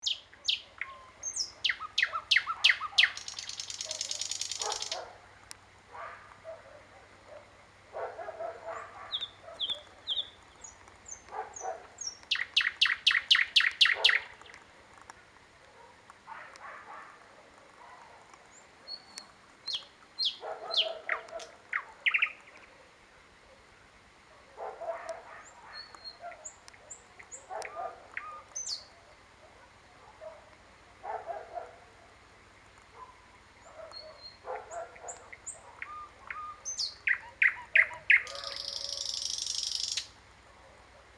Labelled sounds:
Thrush Nightingale (Luscinia luscinia)
- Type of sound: song
- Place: Toky, Pidvolochys'kyi district, Ternopil's'ka oblast, Ukraine
- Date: 2022-05-13 21:27